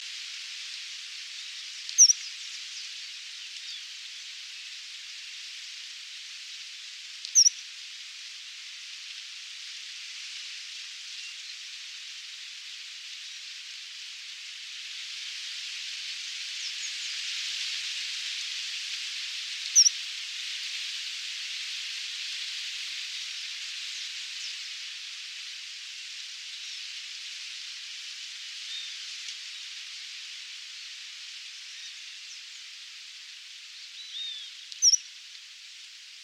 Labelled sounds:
White-headed Marsh Tyrant (Arundinicola leucocephala)
- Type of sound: call
- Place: Route de Guatemala (Kourou), French Guiana
- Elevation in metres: 10
- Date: 2018-03-06 10:30